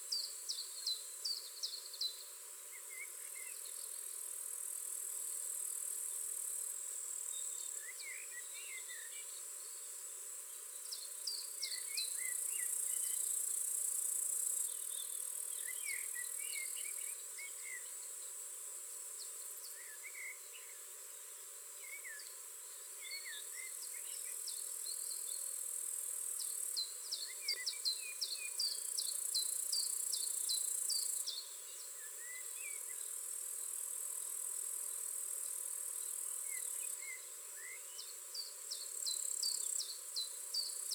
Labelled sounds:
Common Chiffchaff (Phylloscopus collybita)